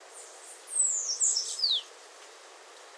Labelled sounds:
St. Lucia Black Finch (Melanospiza richardsoni)
- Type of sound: song
- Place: near Praslin, St Lucia
- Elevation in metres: 20
- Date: 2005-07-17 09:30